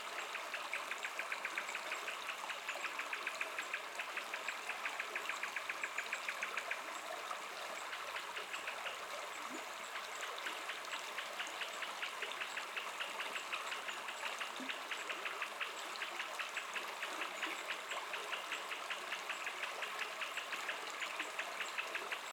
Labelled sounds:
Lewin's Honeyeater (Meliphaga lewinii)
- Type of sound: call